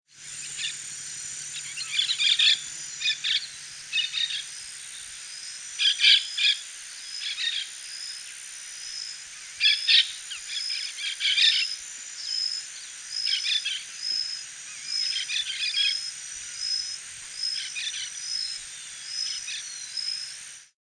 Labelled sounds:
White-winged Parakeet (Brotogeris versicolurus)
- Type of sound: call
- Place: Padre Island near Cumaceba lodge, Loreto, Peru
- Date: 2010-07-30 7:30